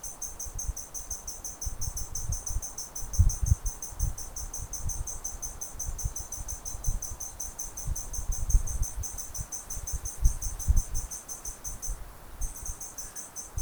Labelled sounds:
Amethyst-throated Mountaingem (Lampornis amethystinus)
- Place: Montetik, San Cristóbal de las Casas, Chiapas, Mexico
- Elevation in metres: 2600
- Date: 2021-10-23 10:00